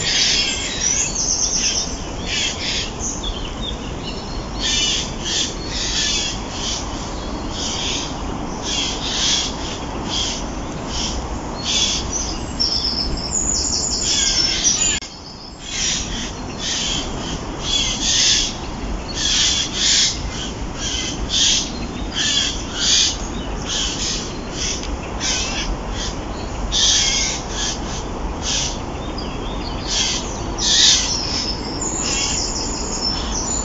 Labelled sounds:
Eurasian Jay (Garrulus glandarius)
- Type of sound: begging call